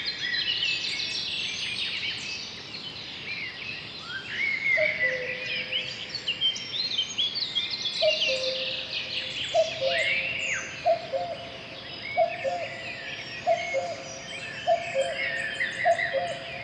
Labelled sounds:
Common Cuckoo (Cuculus canorus)